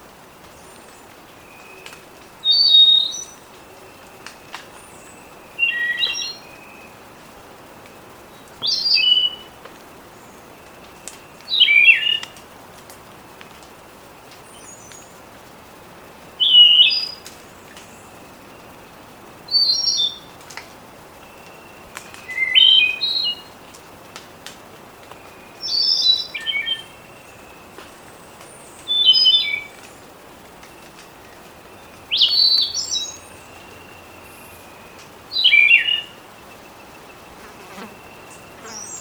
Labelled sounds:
Ruddy-capped Nightingale-Thrush (Catharus frantzii)
- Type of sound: song